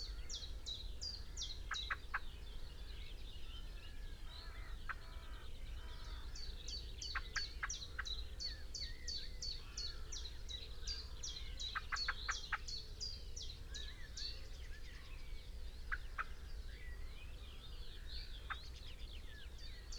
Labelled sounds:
Carrion Crow (Corvus corone)